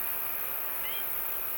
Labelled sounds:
Black-winged Stilt (Himantopus himantopus)
- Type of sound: nocturnal flight call
- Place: Grabels, Hérault, Occitanie, France
- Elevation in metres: 100
- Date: 2021-09-27 21:00
- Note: Do you agree this time with Ixobrychus minutus?